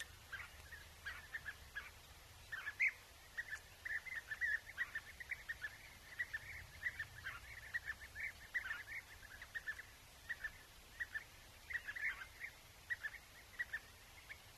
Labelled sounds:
European Bee-eater (Merops apiaster)